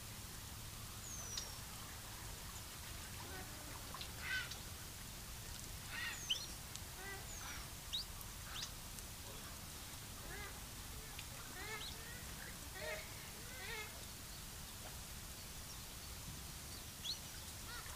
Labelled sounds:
Common Chiffchaff (Phylloscopus collybita)